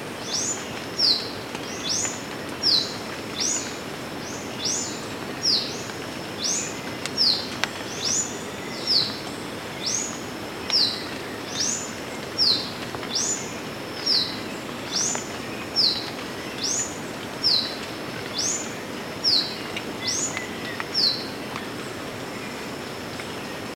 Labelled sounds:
Yellow-throated Bush Tanager (Chlorospingus flavigularis)
- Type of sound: dawn song